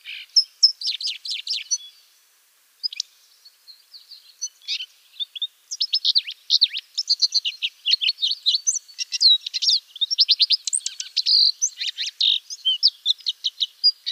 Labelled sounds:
Lawrence's Goldfinch (Spinus lawrencei)